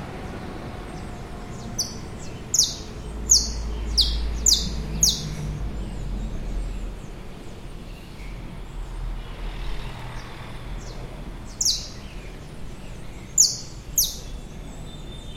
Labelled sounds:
Saffron Finch (Sicalis flaveola)
- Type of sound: song